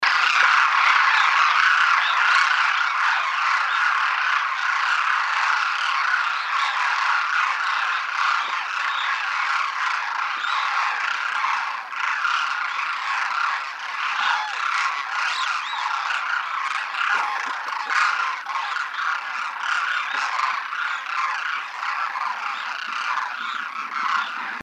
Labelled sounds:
Demoiselle Crane (Grus virgo)
- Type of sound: call
- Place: Tal Chapar, Rajasthan, India
- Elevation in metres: 300
- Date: 2014-01-13 17:15